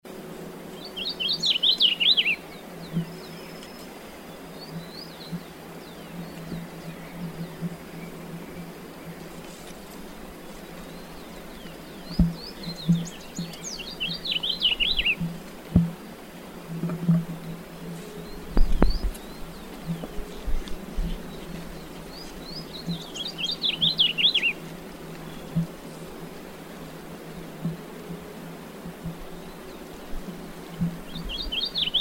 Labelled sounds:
Southern Yellowthroat (Geothlypis velata)
- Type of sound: song
- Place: Porto Ferreira, São Paulo, Brazil
- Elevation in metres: 600
- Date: 2010-11-08 08:00
- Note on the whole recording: FNJV 30313